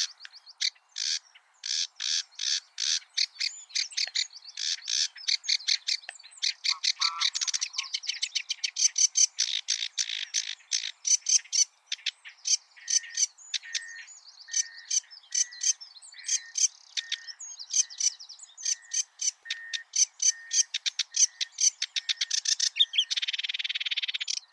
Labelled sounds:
Sedge Warbler (Acrocephalus schoenobaenus)
- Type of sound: song